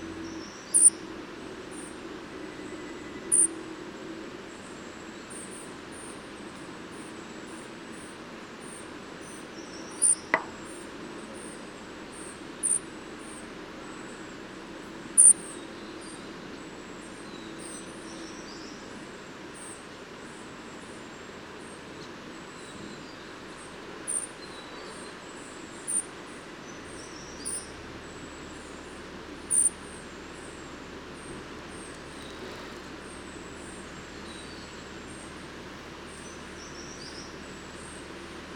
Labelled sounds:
Ferruginous Flycatcher (Muscicapa ferruginea)
- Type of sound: call